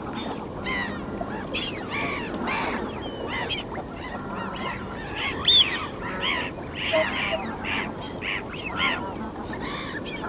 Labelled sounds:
Tundra Swan (Cygnus columbianus)